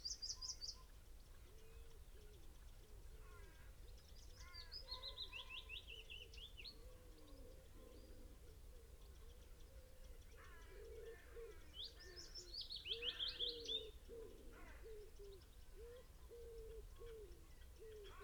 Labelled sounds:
Willow Warbler (Phylloscopus trochilus)